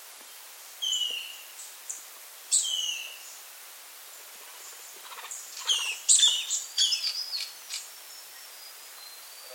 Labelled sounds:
Yellow-browed Woodpecker (Piculus aurulentus)
- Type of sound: call, flight call
- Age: adult
- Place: Santa Maria do Oeste, Paraná, Brazil
- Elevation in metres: 1000
- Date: 2022-04-24 10:00